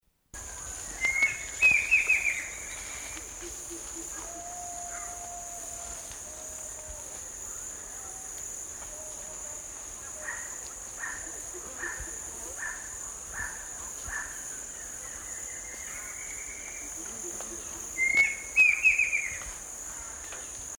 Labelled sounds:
Hook-billed Kingfisher (Melidora macrorrhina)
- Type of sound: song
- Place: Varirata National Park, Central Province, Papua New Guinea
- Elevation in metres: 750
- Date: 1996-08-18
- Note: Reference: NG6-7: 37:00-37:59